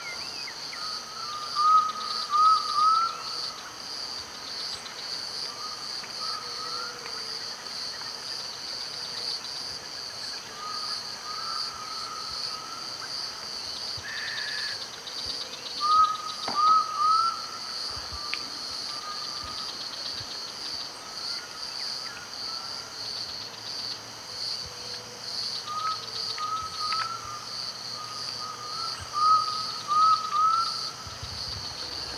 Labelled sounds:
Undulated Tinamou (Crypturellus undulatus)
- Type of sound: song
- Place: Pantanal, Porto Jofre area, Mato Grosso, Brazil
- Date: 2005-07-28 17:00
- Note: ID certainty 100%. (Archiv. tape 377 side A track 1 seq. A)